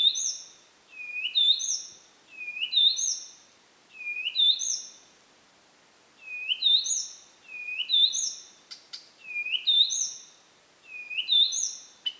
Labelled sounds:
Blyth's Reed Warbler (Acrocephalus dumetorum)
- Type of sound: song